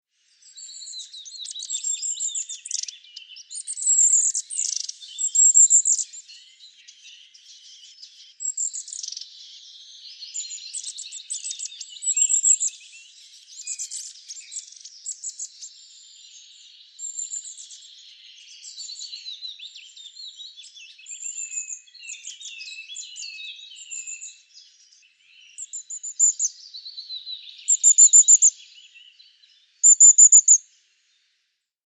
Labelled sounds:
Long-tailed Tit (Aegithalos caudatus)